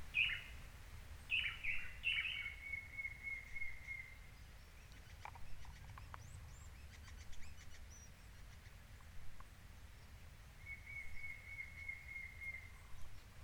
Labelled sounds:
White-shouldered Fire-eye (Pyriglena leucoptera)
- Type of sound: song